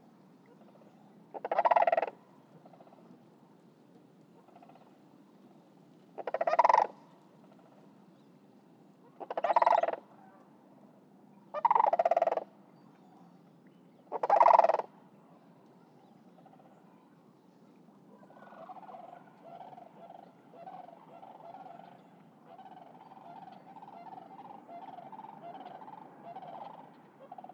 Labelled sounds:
Sandhill Crane (Antigone canadensis)
- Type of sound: call